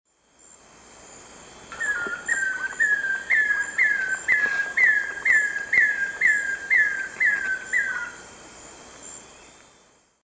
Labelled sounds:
Black-fronted Nunbird (Monasa nigrifrons)
- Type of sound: song, end of song
- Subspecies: nigrifrons
- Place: Pastaza: Kapawi area, left bank Río Pastaza, Ecuador
- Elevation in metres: 250